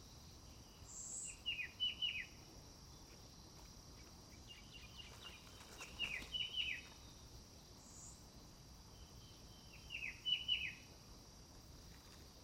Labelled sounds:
Blyth's Shrike-babbler (Pteruthius aeralatus)